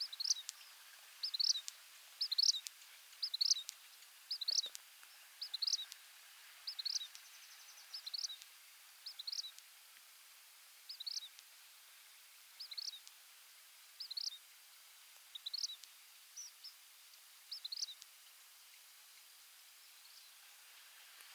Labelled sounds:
Vermilion Flycatcher (Pyrocephalus obscurus)